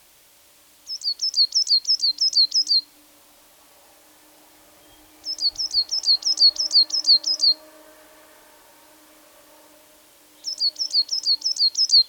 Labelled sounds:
Coal Tit (Periparus ater)
- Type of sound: song